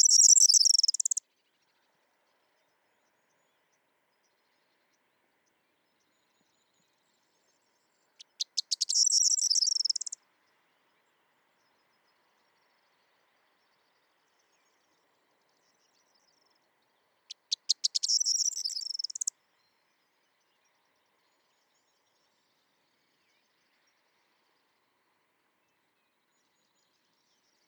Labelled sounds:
Corn Bunting (Emberiza calandra)
- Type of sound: song